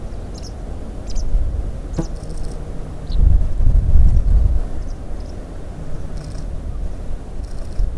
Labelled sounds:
Greater Short-toed Lark (Calandrella brachydactyla)
- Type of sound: flight call
- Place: Helgoland, Germany
- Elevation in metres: 10
- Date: 2011-06-04 12:19
- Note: single flight call